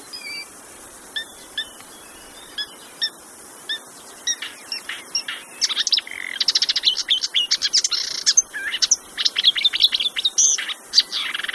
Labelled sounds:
Marsh Warbler (Acrocephalus palustris)
- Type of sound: song